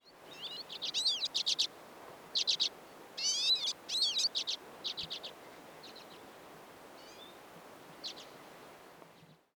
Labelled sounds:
Common Redpoll (Acanthis flammea)
- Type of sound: flight call
- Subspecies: flammea
- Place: Kallaste, Tartu maakond, Estonia
- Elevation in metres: 40
- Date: 2023-11-05 09:00